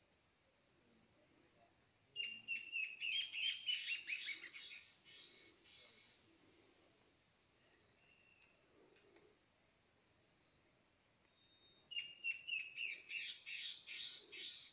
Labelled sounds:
Imeri Warbling Antbird (Hypocnemis flavescens)
- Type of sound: song
- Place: Yavari (near Santa Rosa de Yavarí), Mariscal Ramón Castilla, Loreto, Peru
- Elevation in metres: 70
- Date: 2022-09-02 15:00